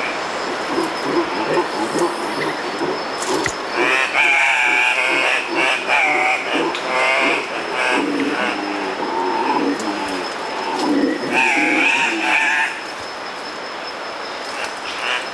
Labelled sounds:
Andean Cock-of-the-rock (Rupicola peruvianus)